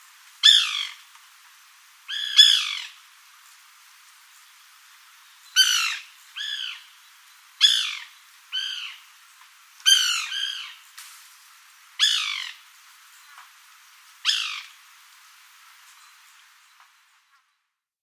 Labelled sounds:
White Woodpecker (Melanerpes candidus)
- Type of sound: call
- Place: Carmo - RJ, Brazil
- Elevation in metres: 300
- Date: 2015-08-21 14:00
- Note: Border of semidecidious broadleaf forest